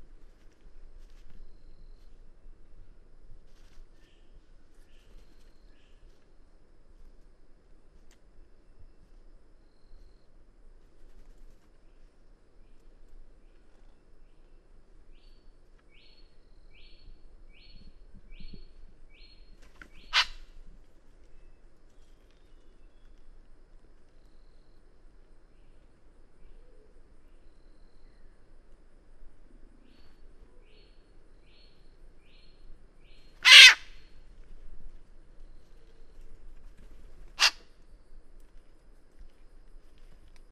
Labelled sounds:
Western Parotia (Parotia sefilata)
- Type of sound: call